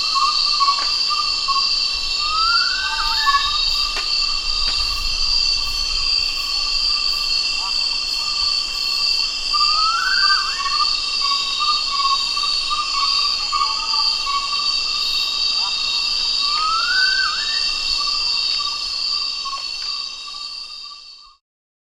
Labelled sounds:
Gould's Frogmouth (Batrachostomus stellatus)
- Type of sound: song